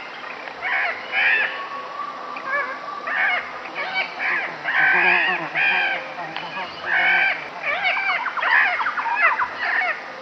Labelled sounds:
Blue-headed Macaw (Primolius couloni)
- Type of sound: call